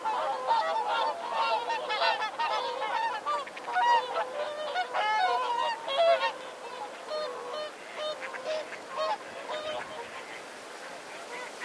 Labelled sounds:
Whooper Swan (Cygnus cygnus)
- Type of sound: call